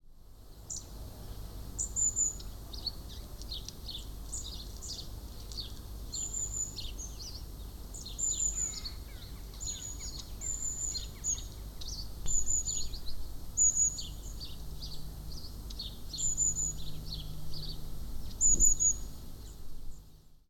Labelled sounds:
Long-tailed Tit (Aegithalos caudatus)
- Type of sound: call
- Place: Arrondissement d'Orléans (near Chécy), Loiret, Centre-Val de Loire, France
- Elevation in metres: 110
- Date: 2023-12-03 14:00